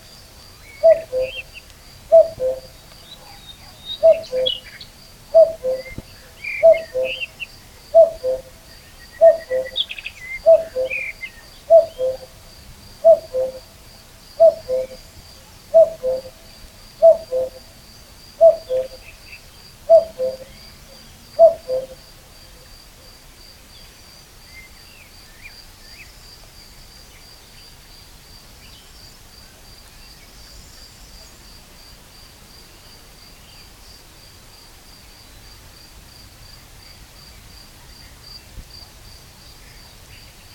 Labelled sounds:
Common Cuckoo (Cuculus canorus)
- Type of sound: song